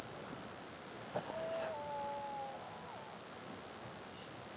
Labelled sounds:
Zino's Petrel (Pterodroma madeira)
- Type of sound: call
- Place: Pico do Arieiro, Madère, Portugal
- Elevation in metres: 1700
- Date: 2022-06-26 23:30